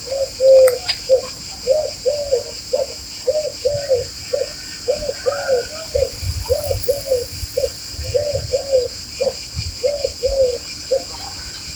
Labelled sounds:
Eurasian Collared Dove (Streptopelia decaocto)
- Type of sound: call
- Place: Bacoli, Città Metropolitana di Napoli, Campania, Italy
- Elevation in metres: 0
- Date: 2017-06-24 15:00